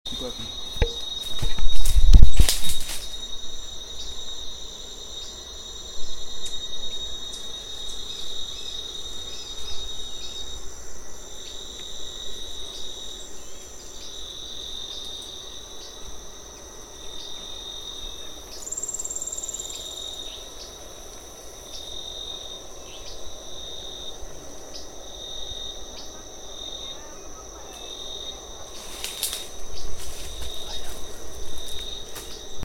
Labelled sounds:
Greyish Piculet (Picumnus granadensis)
- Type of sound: song
- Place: Laguna de Sonso, Valle del Cauca, Colombia
- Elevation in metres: 950
- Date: 2017-02-17 06:00